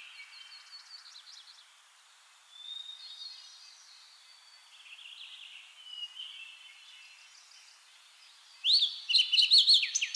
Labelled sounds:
Thick-billed Fox Sparrow (Passerella megarhyncha)
- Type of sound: song